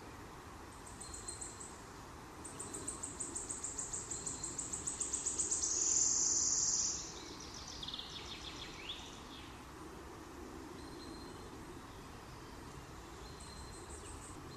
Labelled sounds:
Wood Warbler (Phylloscopus sibilatrix)